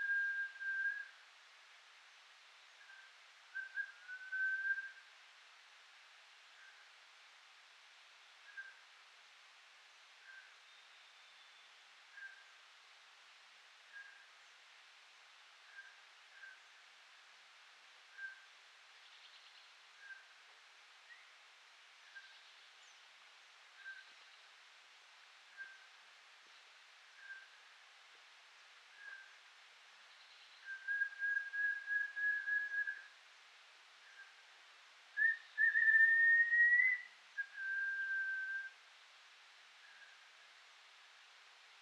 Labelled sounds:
Western Striolated Puffbird (Nystalus obamai)
- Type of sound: call